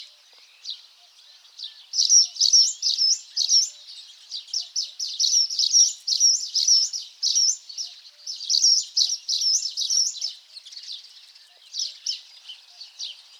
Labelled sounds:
Spanish Sparrow (Passer hispaniolensis)
- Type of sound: call, song
- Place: Aljarafe (near Aznalcázar), Sevilla, Andalucía, Spain
- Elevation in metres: 30
- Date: 2018-05-27 11:00